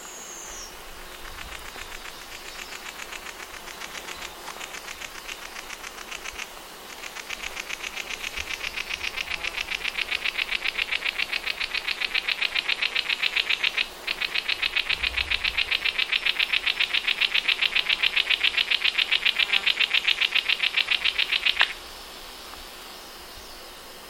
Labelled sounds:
Brown Bush Warbler (Locustella luteoventris)
- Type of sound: song